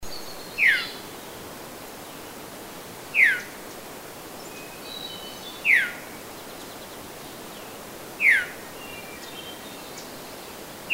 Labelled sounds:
Veery (Catharus fuscescens)
- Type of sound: call, song
- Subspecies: fuscescens
- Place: Cherohala Skyway, Huckleberry Knob, Nantahala National Forest, North Carolina, United States
- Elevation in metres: 1700
- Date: 2010-05-05
- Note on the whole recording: Upslurred whistle with one song after playback